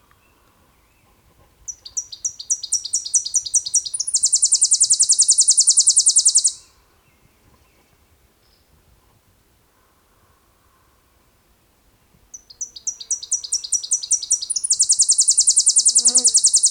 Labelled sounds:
Tennessee Warbler (Leiothlypis peregrina)
- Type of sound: song
- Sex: male
- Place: Brown-Lowery Provincial Park, Alberta, Canada
- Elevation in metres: 1300
- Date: 2017-06-19 08:04